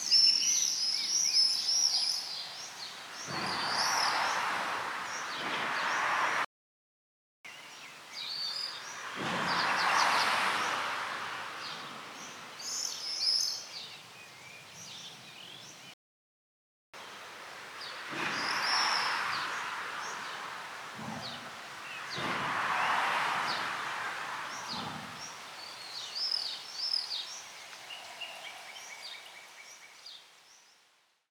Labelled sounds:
Common Swift (Apus apus)
- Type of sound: flight call